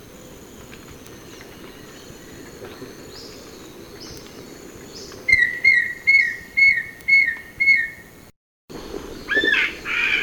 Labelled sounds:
White-shouldered Antbird (Percnostola melanoceps)